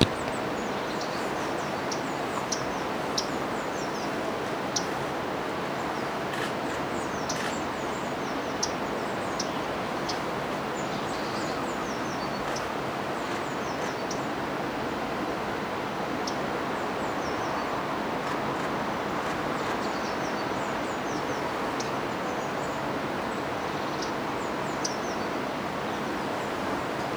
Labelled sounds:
Myrtle Warbler (Setophaga coronata)
- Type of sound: call
- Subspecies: coronata
- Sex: male
- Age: juvenile
- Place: Kilwinning, Scotland, United Kingdom
- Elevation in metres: 20
- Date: 2024-02-23 13:35
- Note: Calls of a vagrant Myrtle Warbler at a back garden feeding station